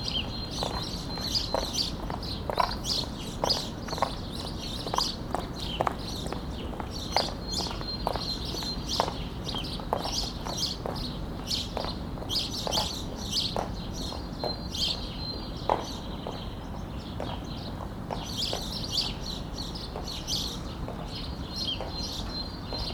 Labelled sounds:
House Sparrow (Passer domesticus)
- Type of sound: song